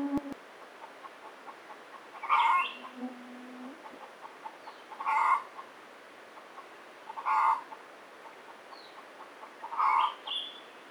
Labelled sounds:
Red Junglefowl (Gallus gallus)
- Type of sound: call